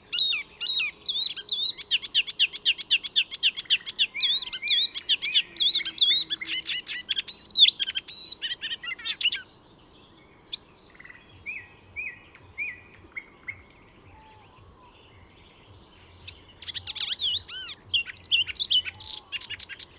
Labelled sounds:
Icterine Warbler (Hippolais icterina)
- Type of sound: song